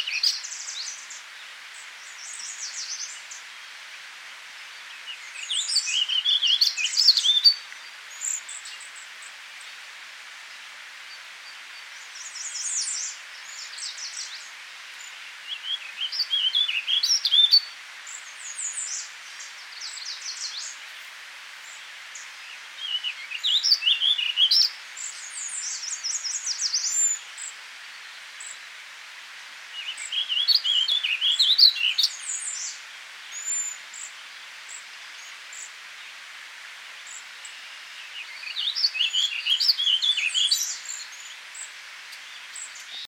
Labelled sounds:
Warbling Vireo (Vireo gilvus)
- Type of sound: song